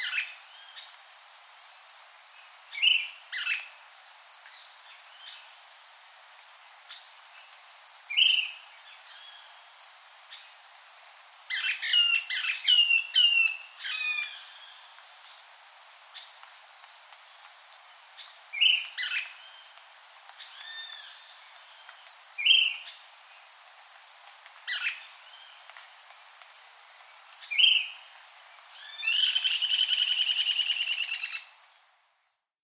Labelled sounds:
Short-crested Flycatcher (Myiarchus ferox)
- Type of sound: song